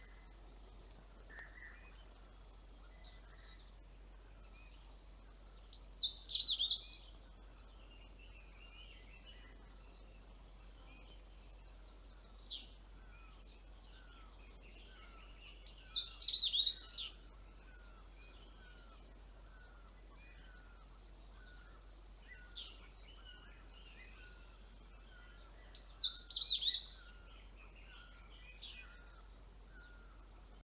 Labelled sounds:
Scaly-breasted Cupwing (Pnoepyga albiventer)
- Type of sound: song